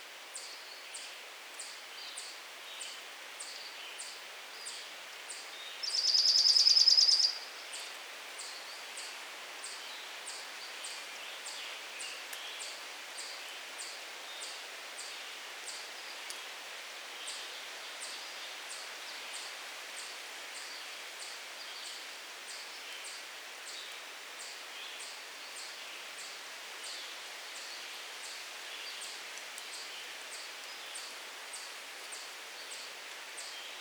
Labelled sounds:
Dark-eyed Junco (Junco hyemalis)
- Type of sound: song